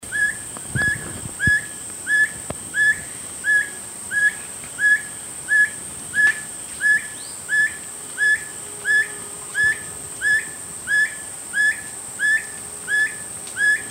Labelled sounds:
Black Bushbird (Neoctantes niger)
- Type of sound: song
- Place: San Lorenzo, Loreto, Peru
- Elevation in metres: 160
- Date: 2013-06-22 13:30